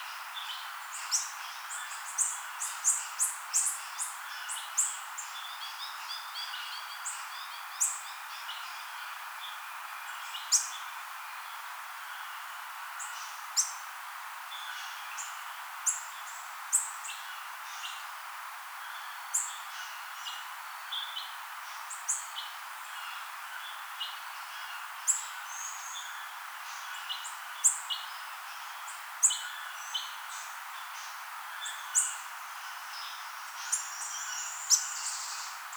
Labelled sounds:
Metallic-green Tanager (Tangara labradorides)
- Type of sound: call
- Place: Pichincha: ridge between Río Mindo and Río Nambillo, 3 km SE Mindo, Ecuador
- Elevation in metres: 1600
- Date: 2023-01-20 10:30